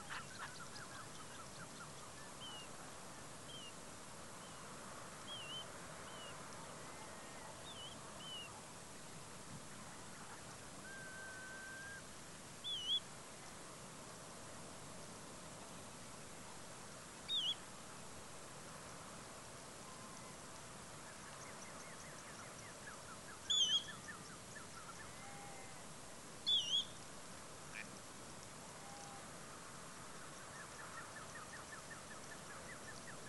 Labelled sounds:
Grey Plover (Pluvialis squatarola)
- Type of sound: nocturnal flight call
- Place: Coddstown, Wexford, County Wexford, Ireland
- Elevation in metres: 0
- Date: 2022-05-07 02:00